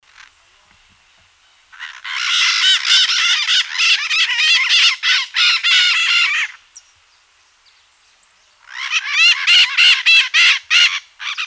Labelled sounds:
Scarlet-fronted Parakeet (Psittacara wagleri)
- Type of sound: call
- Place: Magdalena: San Lorenzo ridge, Sierra Nevada de Santa Marta, Colombia
- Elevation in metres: 2700
- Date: 2019-06-03 06:29
- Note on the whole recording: Thanks expressed to Jacob Socolar and Patricio Mena for pointing out correct ID